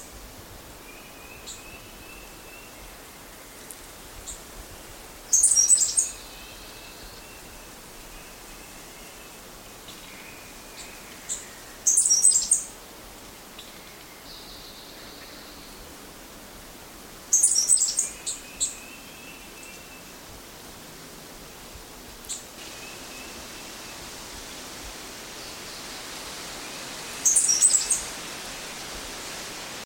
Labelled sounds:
Sooty Grassquit (Asemospiza fuliginosa)
- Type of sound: song